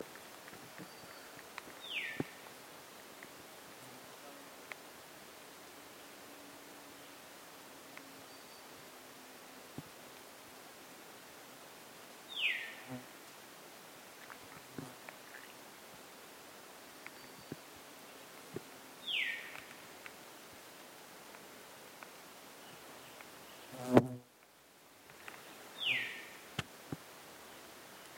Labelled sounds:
Veery (Catharus fuscescens)
- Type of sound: call
- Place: Algonquin Highlands, Haliburton County, Ontario, Canada
- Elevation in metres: 380
- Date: 2015-07-14 11:00
- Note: Calling from deciduous forest on Duck Bay Rd